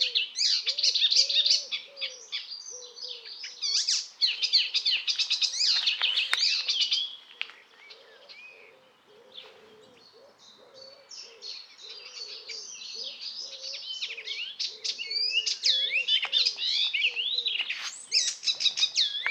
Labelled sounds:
Icterine Warbler (Hippolais icterina)
- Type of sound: song